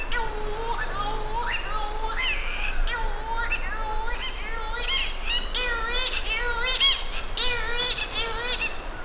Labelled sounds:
Scopoli's Shearwater (Calonectris diomedea)
- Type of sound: song
- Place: Île de Port-Cros, Hyères, Var, Provence-Alpes-Côte d'Azur, France
- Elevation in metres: 0
- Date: 2023-05-25 00:30